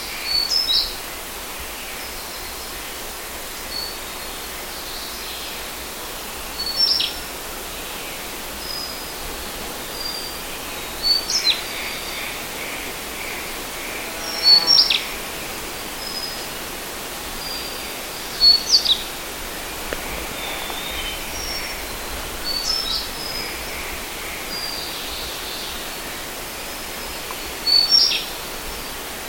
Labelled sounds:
Slaty-blue Flycatcher (Ficedula tricolor)
- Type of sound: call